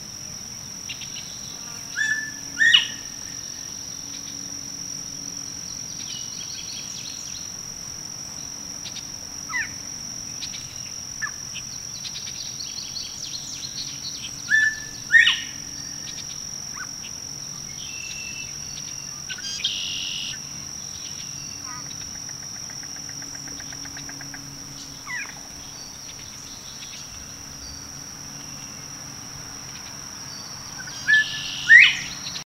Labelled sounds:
Northern Bobwhite (Colinus virginianus)
- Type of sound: song